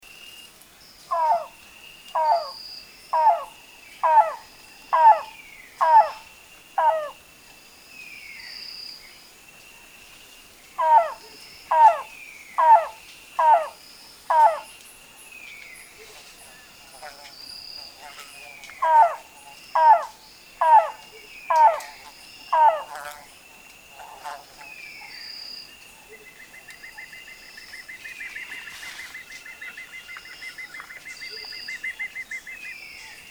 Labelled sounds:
Pearly-breasted Cuckoo (Coccyzus euleri)
- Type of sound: song
- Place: Cristalino Jungle Lodge, MT, Brazil
- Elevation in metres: 260
- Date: 2012-10-08 09:30
- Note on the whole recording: natural vocalizations; song from one of a pair of birds in dense primary forest at the edge of a more exposed rocky hill